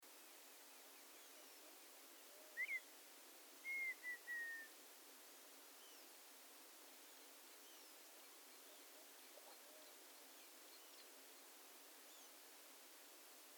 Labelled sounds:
Red-winged Tinamou (Rhynchotus rufescens)
- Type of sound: song
- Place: Parna Caparaó, Alto Caparaó, Minas Gerais, Brazil
- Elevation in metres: 2590
- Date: 2017-08-17 06:30